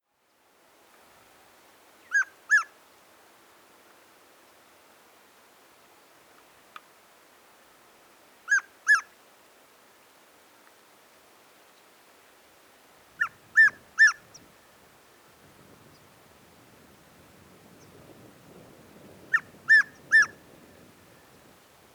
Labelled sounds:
Tawny Antpitta (Grallaria quitensis)
- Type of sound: song
- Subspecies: quitensis
- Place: Distrito Metropolitano de Quito, Pichincha, Ecuador
- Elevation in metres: 4000
- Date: 2015-02-18 10:00
- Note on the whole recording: Sennheiser ME66 + K6 + FEL 3.5 MX + Sony PCM-M10; lo-cut filter (1000Hz, 6dB) and fade in/fade out with Audacity